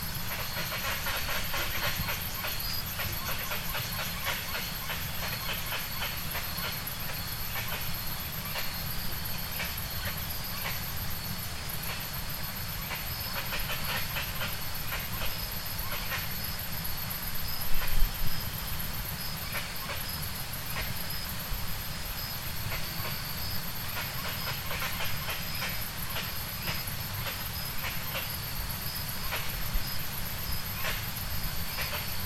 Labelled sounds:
Colombian Chachalaca (Ortalis columbiana)
- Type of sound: call
- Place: Angostura, Antioquia, Colombia
- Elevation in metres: 1900
- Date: 2016-04-08 17:30
- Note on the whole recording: Continuation of the cut on XC388025